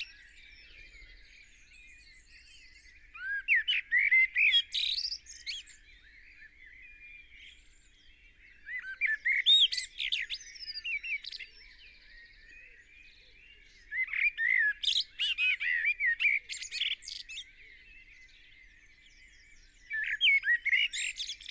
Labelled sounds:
Common Blackbird (Turdus merula)
- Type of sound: song